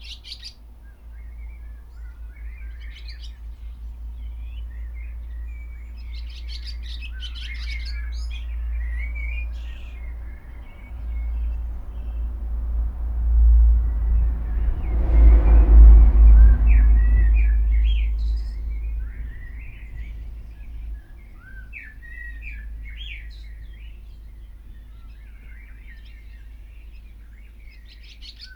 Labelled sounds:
Barn Swallow (Hirundo rustica)
- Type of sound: song